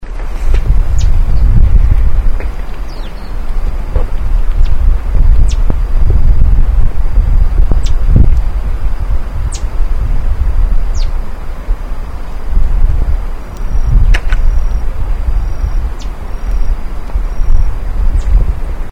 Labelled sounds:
Golden Tanager (Tangara arthus)
- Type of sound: song
- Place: FARALLON DE MEDINA, Colombia
- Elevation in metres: 1700
- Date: 2009-09-15 08:00